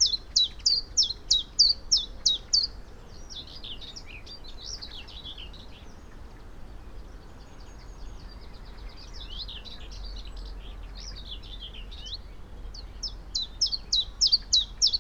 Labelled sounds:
Common Chiffchaff (Phylloscopus collybita)